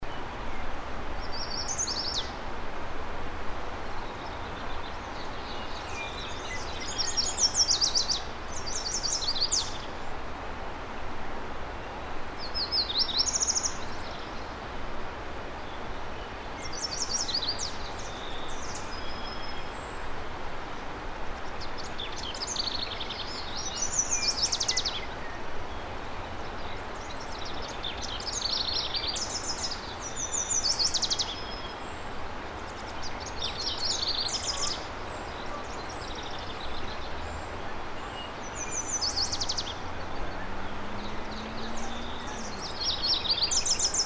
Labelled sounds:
American Yellow Warbler (Setophaga aestiva)
- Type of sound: song
- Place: White Rocks/Dry Creek Trail Area, Boulder County, Colorado, United States
- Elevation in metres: 1500
- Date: 2015-05-31 06:55
- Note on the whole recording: Typical, natural songs from two adjacent males in cottonwoods mistory on island amid flowing Boulder Creek